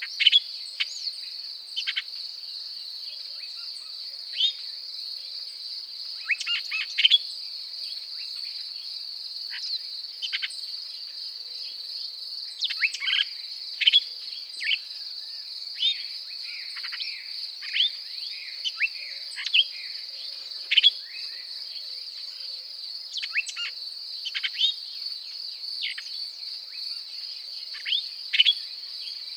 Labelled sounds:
Hooded Oriole (Icterus cucullatus)
- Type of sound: dawn song